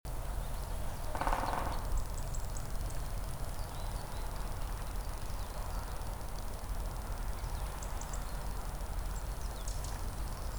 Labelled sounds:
Great Spotted Woodpecker (Dendrocopos major)
- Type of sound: call, drumming
- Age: adult
- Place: Devín, alluvial forest, Slovakia
- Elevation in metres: 140
- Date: 2022-01-16 09:30
- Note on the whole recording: Alluvial Salix-Populus forest, cold weather